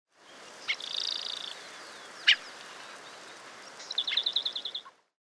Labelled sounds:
Long-tailed Meadowlark (Leistes loyca)
- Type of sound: call
- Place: Torres del Paine, XII Región, Chile
- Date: 2018-12-14 20:00